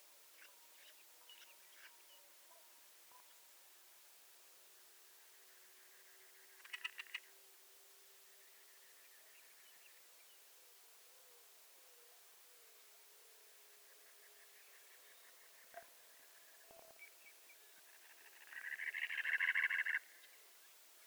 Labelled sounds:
Cactus Wren (Campylorhynchus brunneicapillus)